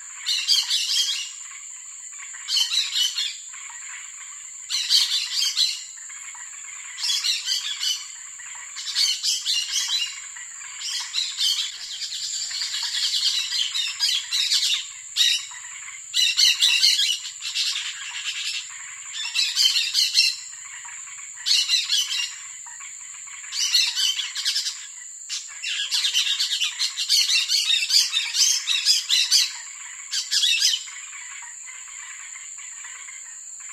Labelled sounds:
Orange-chinned Parakeet (Brotogeris jugularis)
- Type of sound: song